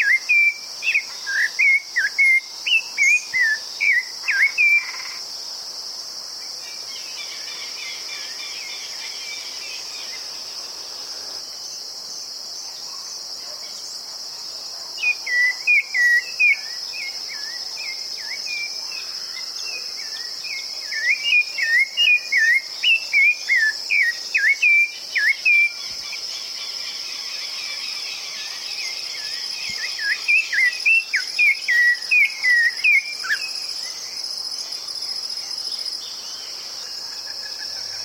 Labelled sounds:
Rufous-bellied Thrush (Turdus rufiventris)
- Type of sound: song